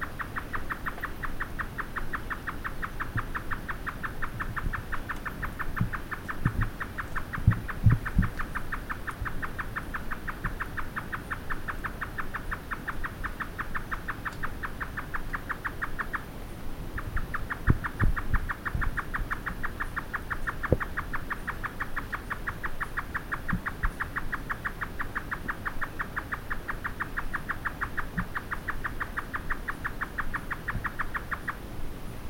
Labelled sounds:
Blackish Tapaculo (Scytalopus latrans)
- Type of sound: song